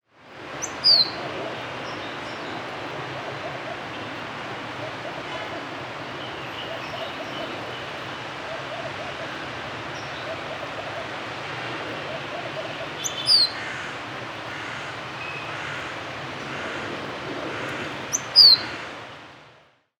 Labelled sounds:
Great Tit (Parus major)
- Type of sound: call
- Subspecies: blanfordi
- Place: Park-e Shahr, Tehran, Tehran Province, Iran
- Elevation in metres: 1200
- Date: 2022-04-17 11:00